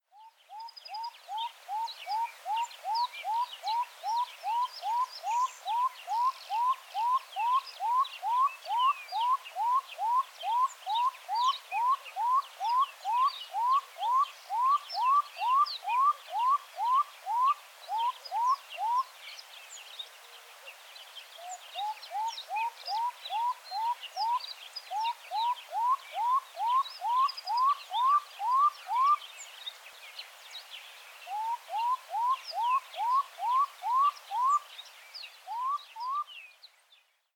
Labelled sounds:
Fiery-necked Nightjar (Caprimulgus pectoralis)
- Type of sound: call
- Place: City of Matlosana, Southern DC, North West, South Africa
- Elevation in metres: 1400
- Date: 2020-03-16 06:00
- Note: Good "wind-up" call made by the bird